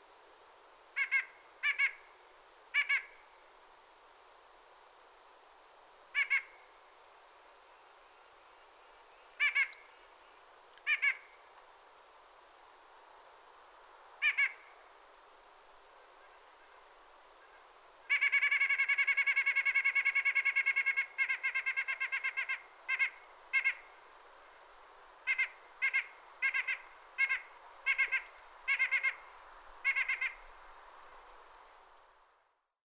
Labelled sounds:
White-breasted Nuthatch (Sitta carolinensis)
- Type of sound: call